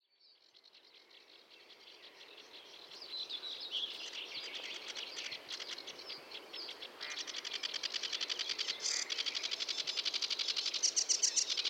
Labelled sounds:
Sedge Warbler (Acrocephalus schoenobaenus)
- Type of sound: song
- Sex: male
- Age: adult
- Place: Alhagen våtmark, Nynäshamn, Södermanland, Sweden
- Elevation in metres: 20
- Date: 2023-06-03 08:30